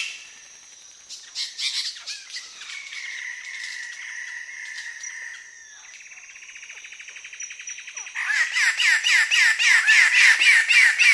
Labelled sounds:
Standardwing (Semioptera wallacii)